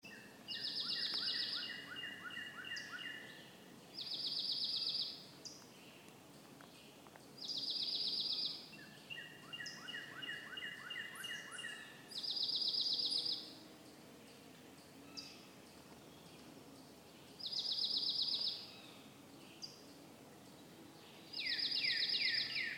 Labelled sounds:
Dark-eyed Junco (Junco hyemalis)
- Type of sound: song
- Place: Danby (near Spencer), Tompkins County, New York, United States
- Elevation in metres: 460
- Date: 2020-06-05 07:30